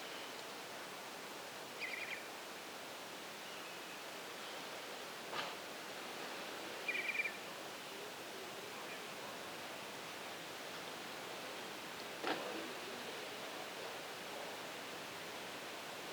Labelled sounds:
Eurasian Curlew (Numenius arquata)